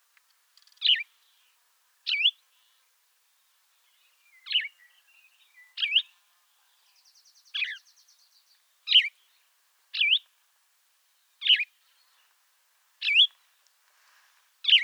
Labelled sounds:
Grey Vireo (Vireo vicinior)
- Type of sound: song